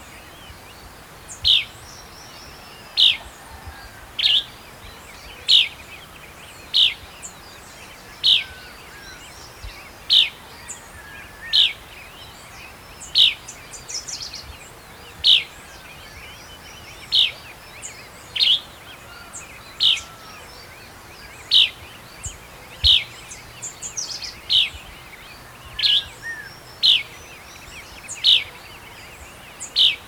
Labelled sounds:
Pacific Elaenia (Myiopagis subplacens)
- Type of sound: dawn song